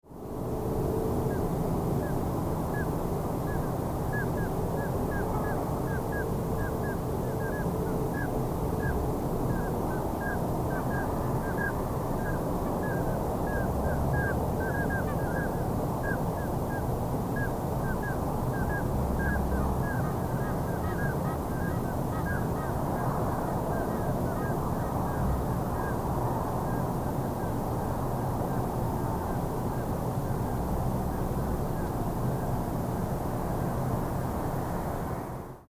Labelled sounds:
Common Scoter (Melanitta nigra)
- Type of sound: nocturnal flight call
- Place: Pihlajamäki, Helsinki, Uusimaa, Finland
- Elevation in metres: 40
- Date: 2020-05-01 00:56